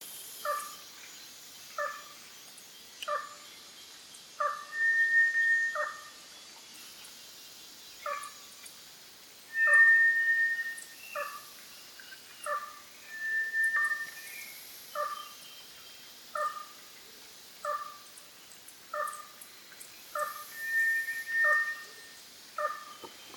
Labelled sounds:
Cryptic Forest Falcon (Micrastur mintoni)
- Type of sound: call
- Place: Sinop, Mato Grosso, Estrada Clotilde, Brazil
- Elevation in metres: 380
- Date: 2022-09-23 10:08